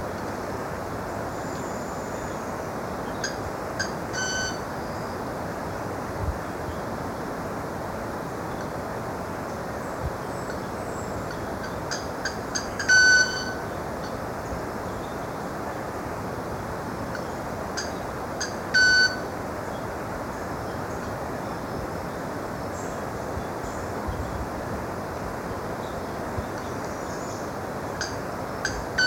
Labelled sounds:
Club-winged Manakin (Machaeropterus deliciosus)
- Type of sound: song